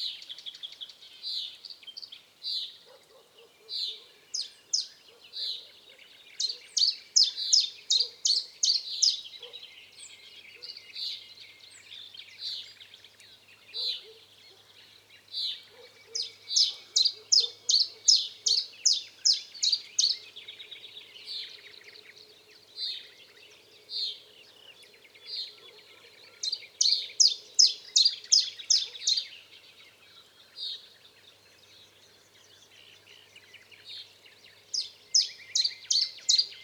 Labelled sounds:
Common Chiffchaff (Phylloscopus collybita)
- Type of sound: song